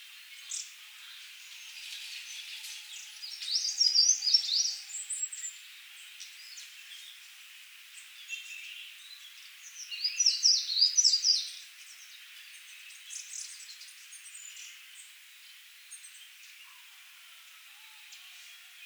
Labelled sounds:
Davison's Leaf Warbler (Phylloscopus intensior)
- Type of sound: song